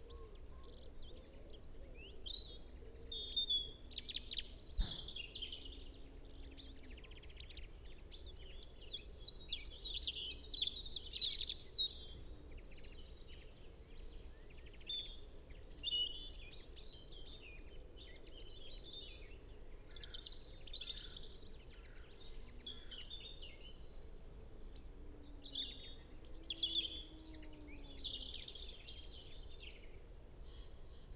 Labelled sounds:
Common Chiffchaff (Phylloscopus collybita)
- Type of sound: song